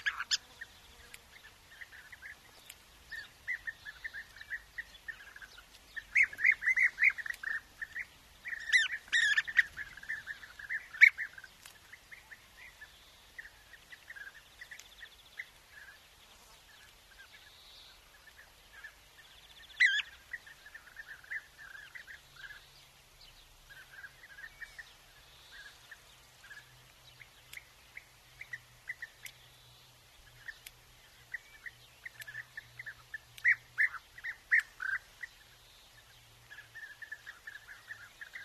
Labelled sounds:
European Bee-eater (Merops apiaster)